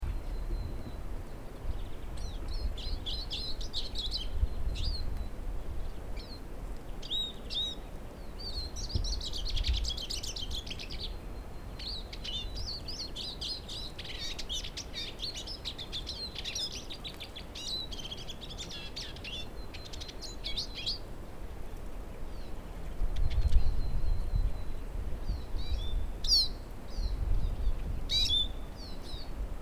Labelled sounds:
Eurasian Siskin (Spinus spinus)
- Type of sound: call, song
- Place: Gmina Lipowiec Kościelny, mławski, mazowieckie, Poland
- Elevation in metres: 160
- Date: 2014-03-13 10:00